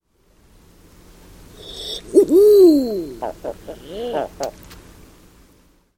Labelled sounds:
Common Eider (Somateria mollissima)
- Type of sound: song
- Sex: male
- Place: Inderøy, Nord-Trøndelag, Norway
- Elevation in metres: 0
- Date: 2017-03-23 10:30